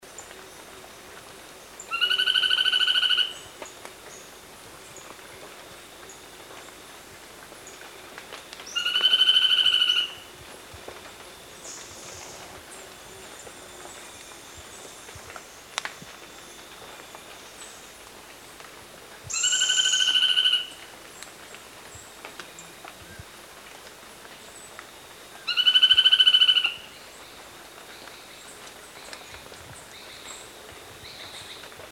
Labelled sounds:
Spillmann's Tapaculo (Scytalopus spillmanni)
- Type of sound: scold
- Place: Antioquia: Mesenia, Colombia
- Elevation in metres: 2300
- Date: 2004-08-24 07:30
- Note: Tape ref. B 240-245